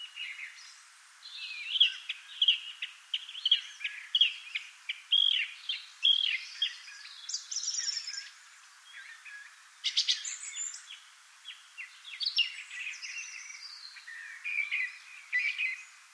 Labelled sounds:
Song Thrush (Turdus philomelos)
- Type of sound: song